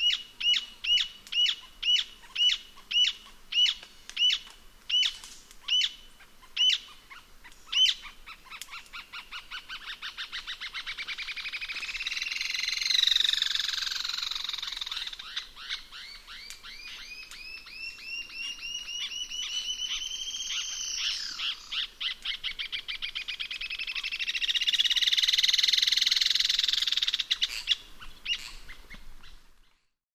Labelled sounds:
Rufous-tailed Jacamar (Galbula ruficauda)
- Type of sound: song and call